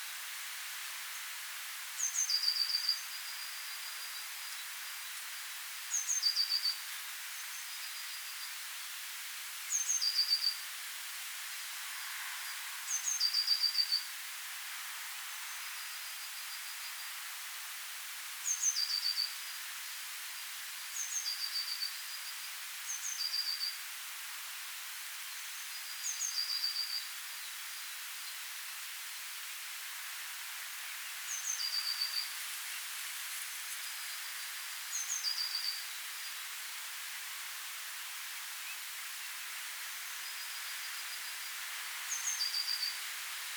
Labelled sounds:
Eurasian Blue Tit (Cyanistes caeruleus)
- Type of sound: song